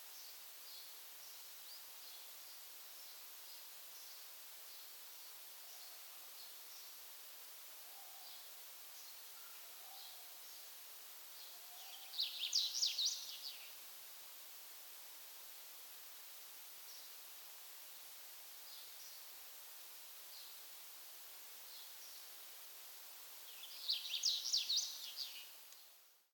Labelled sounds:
Striolated Bunting (Emberiza striolata)
- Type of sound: song